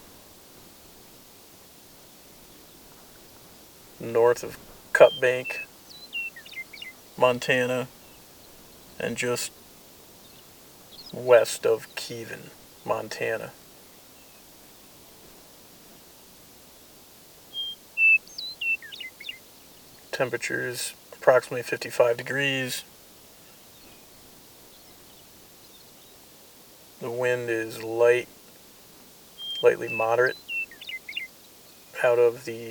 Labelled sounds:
Western Meadowlark (Sturnella neglecta)